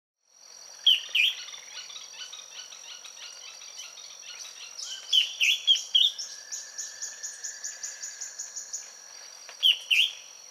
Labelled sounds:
Ferruginous Antbird (Drymophila ferruginea)
- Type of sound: song
- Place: Fazenda montes claros, Sao Jose dos Campos, state of Sao Paulo, Brazil
- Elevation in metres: 700
- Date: 2013-05-05 09:00